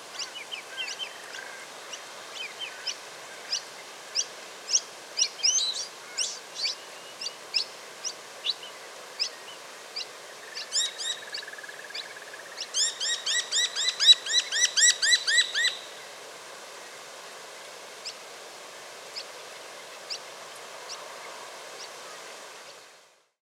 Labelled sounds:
Yellow-throated Miner (Manorina flavigula)
- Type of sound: call